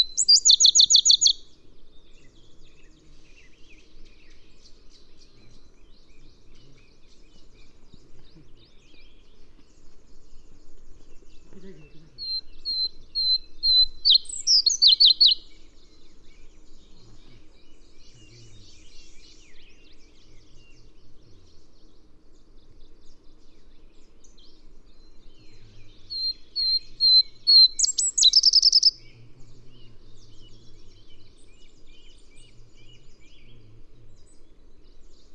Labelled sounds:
Indian Blue Robin (Larvivora brunnea)
- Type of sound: song